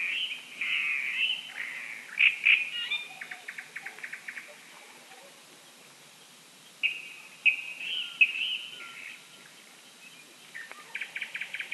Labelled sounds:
Water Rail (Rallus aquaticus)
- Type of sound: song